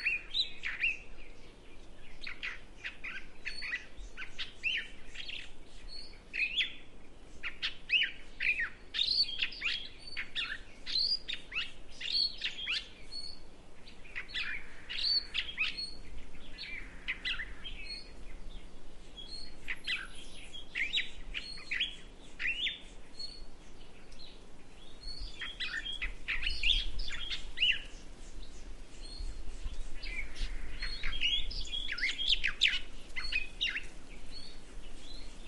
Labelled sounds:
Galapagos Mockingbird (Mimus parvulus)
- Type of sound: song